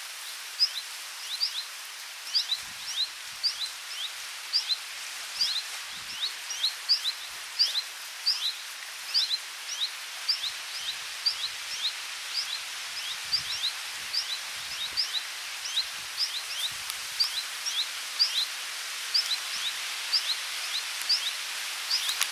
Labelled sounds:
Common Chiffchaff (Phylloscopus collybita)